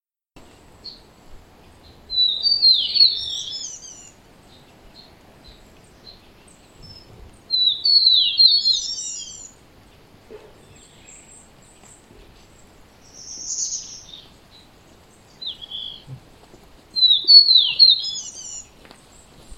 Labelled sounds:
Grey-cheeked Fulvetta (Alcippe morrisonia)
- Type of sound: call, song
- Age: adult
- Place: Huben, Linnei Township, Yunlin County, Taiwan Province, Taiwan
- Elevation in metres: 160
- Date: 2020-03-05 10:00